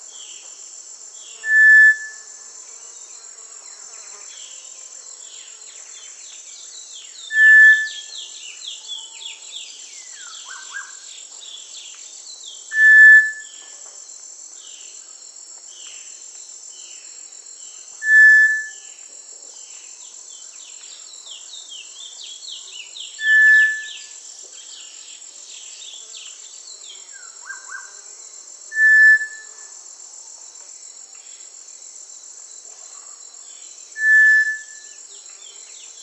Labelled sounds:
Cinereous Tinamou (Crypturellus cinereus)
- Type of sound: song
- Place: Reserva Natural Palmarí, Rio Javarí, AM, Brazil
- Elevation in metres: 80
- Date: 2019-01-17 16:30